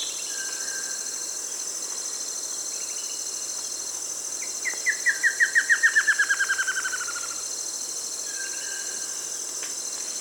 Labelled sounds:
Scarlet-rumped Trogon (Harpactes duvaucelii)
- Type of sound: song